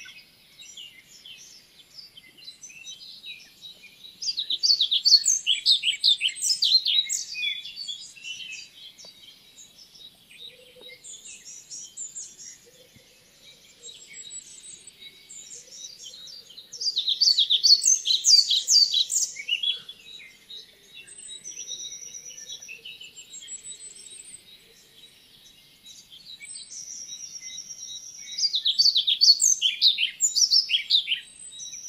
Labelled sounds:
European Pied Flycatcher (Ficedula hypoleuca)
- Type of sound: song